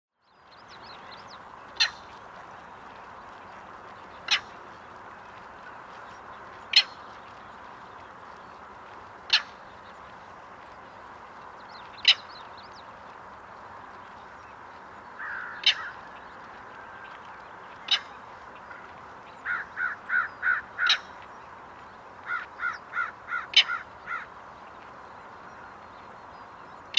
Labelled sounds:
Ridgway's Rail (Rallus obsoletus)
- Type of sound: call
- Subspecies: levipes
- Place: Tijuana Slough NWR, trail from south end of 5th street, Imperial Beach, California, United States
- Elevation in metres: 0
- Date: 2015-04-20 06:57